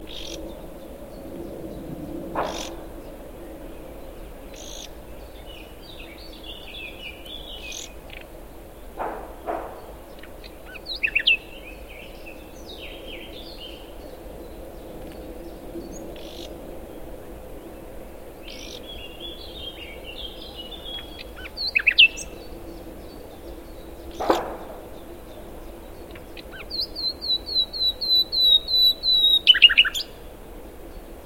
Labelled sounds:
Common Nightingale (Luscinia megarhynchos)
- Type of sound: call
- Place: Oostduinen, Meijendel, Den Haag, Netherlands
- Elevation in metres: 0
- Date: 2011-04-25 14:15
- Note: churring calls, leading into song. see also subsequent XCnrs